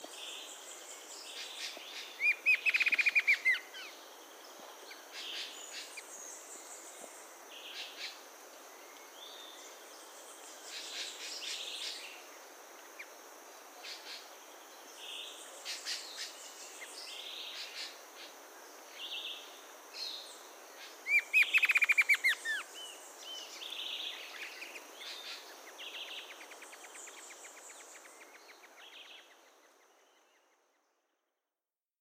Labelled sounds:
Rufous-margined Antwren (Herpsilochmus rufimarginatus)
- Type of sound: song
- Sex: male
- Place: Fazenda Angelim, Ubatuba, SP, Brazil
- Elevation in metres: 30
- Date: 2016-09-03 10:00